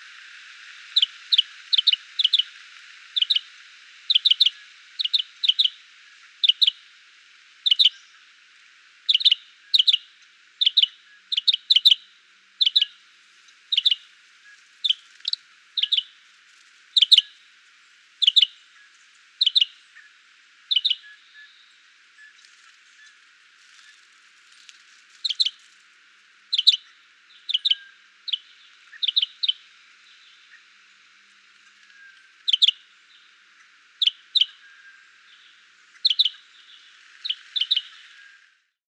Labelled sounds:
Long-tailed Silky-flycatcher (Ptiliogonys caudatus)
- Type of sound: call